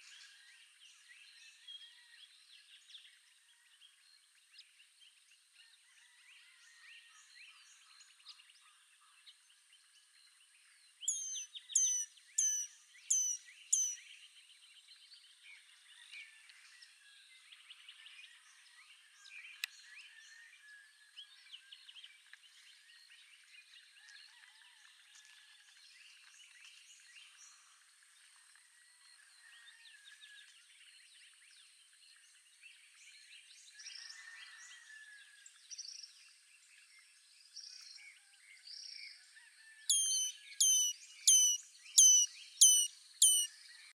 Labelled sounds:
Violet-crowned Hummingbird (Leucolia violiceps)
- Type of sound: song